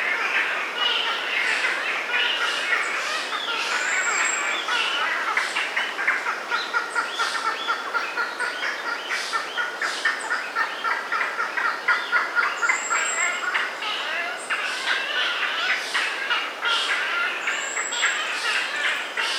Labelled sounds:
Isabelline Bush-hen (Amaurornis isabellina)
- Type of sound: song